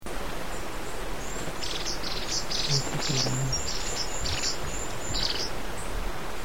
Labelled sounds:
Rufous-breasted Chat-Tyrant (Ochthoeca rufipectoralis)
- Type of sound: call
- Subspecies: rufipectoralis
- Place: Río Milluni low camp, near Titi Amaya; Inquisivi, La Paz, Bolivia
- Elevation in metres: 3100
- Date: 1993-11-22 6:30